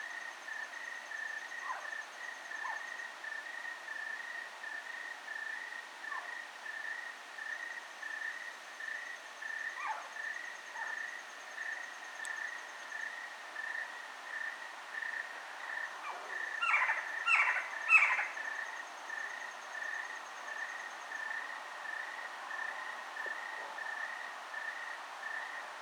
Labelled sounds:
Eastern Screech Owl (Megascops asio)
- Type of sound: alarm call
- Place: Fort Collins, Larimer County, Colorado, United States
- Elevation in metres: 1600
- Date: 2018-09-01 04:00
- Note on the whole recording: These agitated calls came 30 minutes after typical song (whinnies and tremolo) was given, unelicited. Residential neighborhood with thin strip of riparian habitat along an irrigation canal. Vocalizations emanated from riparian habitat